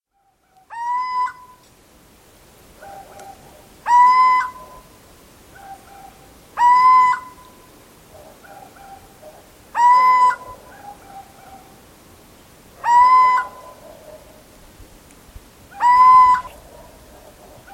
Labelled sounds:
Little Owl (Athene noctua)
- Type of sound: alarm call, song
- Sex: male
- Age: juvenile
- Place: Gmina Prusice (near Kaszyce Wielkie), trzebnicki, Lower Silesian Voivodeship, Poland
- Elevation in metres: 100
- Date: 2014-06-11 03:30
- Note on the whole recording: Song of male and short alarm call of juvenile